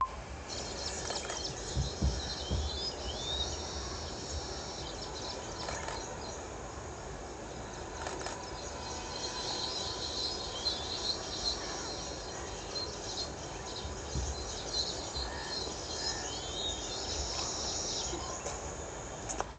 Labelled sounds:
Baya Weaver (Ploceus philippinus)
- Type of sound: alarm call, call
- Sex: female, male
- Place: Mumbai, Mumbai Suburban, Maharashtra, India
- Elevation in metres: 0
- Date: 2016-06-30 08:30